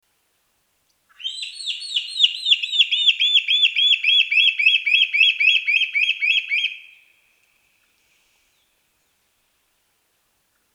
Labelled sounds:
Strong-billed Woodcreeper (Xiphocolaptes promeropirhynchus)
- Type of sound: song
- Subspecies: sclateri
- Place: Cerro San Felipe, Oaxaca, Mexico
- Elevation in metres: 2900
- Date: 2015-03-17 07:30
- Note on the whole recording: song from a different bird than in XC234526, in response to playback. While singing the bird was moving slowly up a tall pine tree in selectively logged pine forest mixed with large oak trees